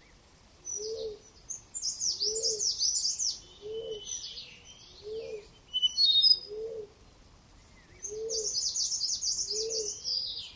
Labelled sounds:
White-tailed Robin (Myiomela leucura)
- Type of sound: call